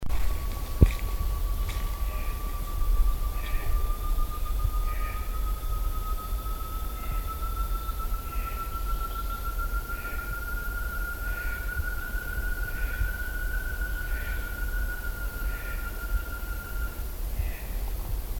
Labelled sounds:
Cryptic Antthrush (Chamaeza meruloides)
- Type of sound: song
- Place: Parque Nacional Itatiaia (Hotel Simon), Rio de Janeiro, Brazil
- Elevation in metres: 1080
- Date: 2004-02-19